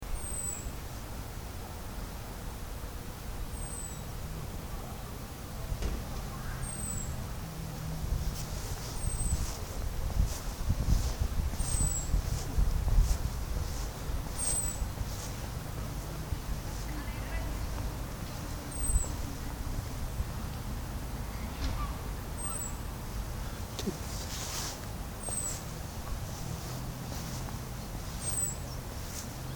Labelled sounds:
European Robin (Erithacus rubecula)
- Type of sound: call, "tsiii"
- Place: Gmina Kołobrzeg (near Kołobrzeg), kołobrzeski, Województwo zachodniopomorskie, Poland
- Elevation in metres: 10
- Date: 2020-02-08 15:00